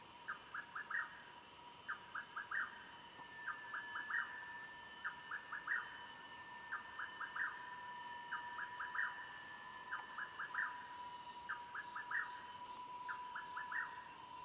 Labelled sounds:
Rufous Nightjar (Antrostomus rufus)
- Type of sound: song
- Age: adult
- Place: Condomínio Mansões do Araguaia - Nova Crixás, Goiás, Brazil
- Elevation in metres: 240
- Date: 2023-10-13 18:20
- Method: in the hand